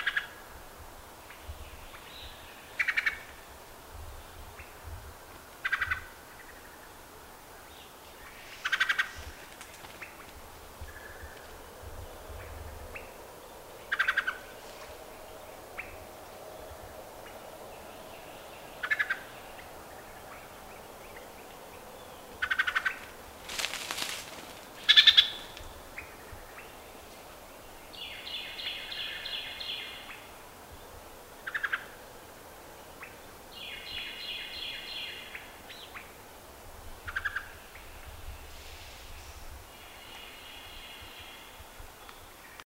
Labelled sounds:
Wood Thrush (Hylocichla mustelina)
- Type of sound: call